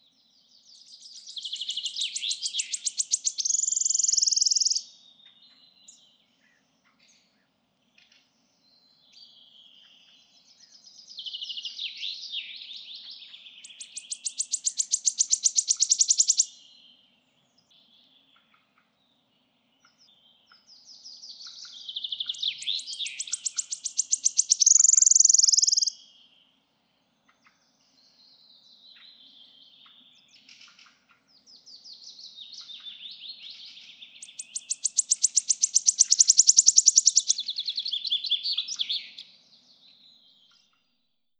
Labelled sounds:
Wood Warbler (Phylloscopus sibilatrix)
- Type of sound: song